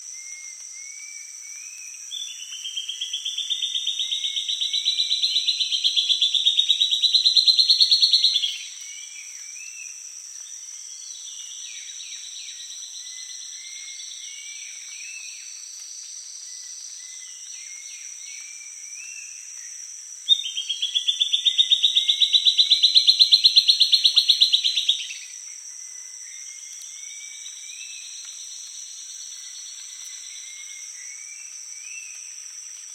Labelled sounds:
Silvered Antbird (Sclateria naevia)
- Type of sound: song
- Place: Montsinéry-Tonnegrande, Rivière des Cascades, French Guiana
- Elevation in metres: 10
- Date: 2018-12-16 06:30